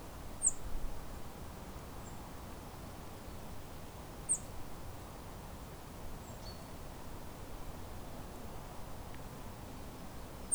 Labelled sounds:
Rock Bunting (Emberiza cia)
- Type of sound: call
- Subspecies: cia
- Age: adult
- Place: Vác, Vác District, Pest County, Hungary
- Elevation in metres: 360
- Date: 2014-04-01 08:10
- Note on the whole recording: Not modified. Open rocky surfaces surrounded by woodland